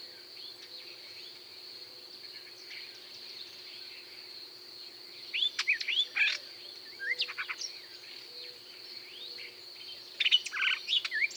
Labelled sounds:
Hooded Oriole (Icterus cucullatus)
- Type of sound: dawn song